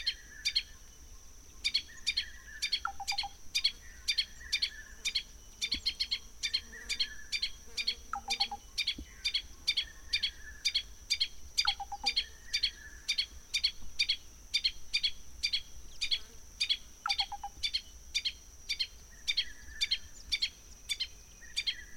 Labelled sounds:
Trilling Cisticola (Cisticola woosnami)
- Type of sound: call